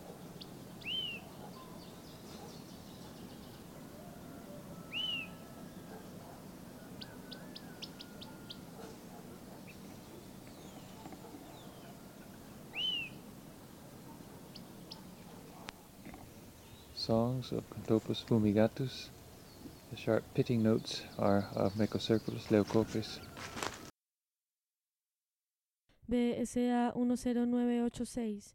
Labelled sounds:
Smoke-colored Pewee (Contopus fumigatus)
- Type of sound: song